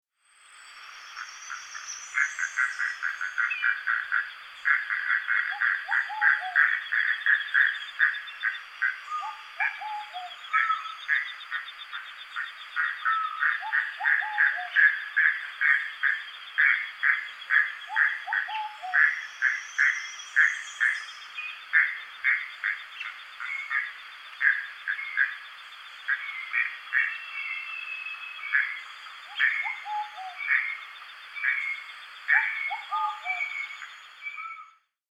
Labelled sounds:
White-mantled Barbet (Capito hypoleucus)
- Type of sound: call
- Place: RNA Reinita Cielo Azul, San Vicente de Chucurí, Santander, Colombia, 1900m, N
- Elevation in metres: 1900
- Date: 2011-01-31 08:00